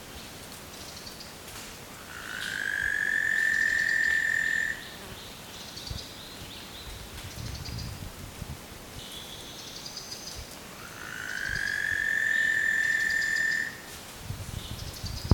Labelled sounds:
Spotted Honeyguide (Indicator maculatus)
- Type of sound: call
- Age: adult
- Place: Djomo, Bayanga, Sangha-Mbare, Central African Republic
- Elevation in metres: 380
- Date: 2021-02-25 12:30